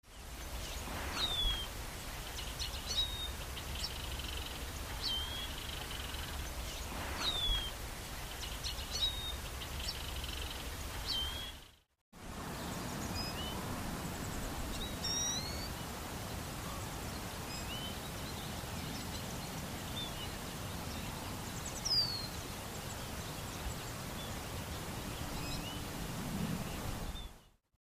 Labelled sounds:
Lesser Goldfinch (Spinus psaltria)
- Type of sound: call
- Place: Neals Lodges, Concan, TX, United States
- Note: First series of calls looped once